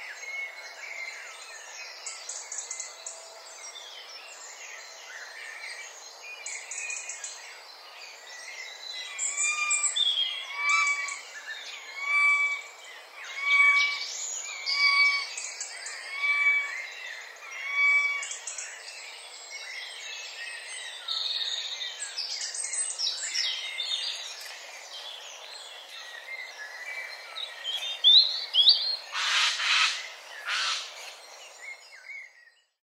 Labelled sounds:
Eurasian Jay (Garrulus glandarius)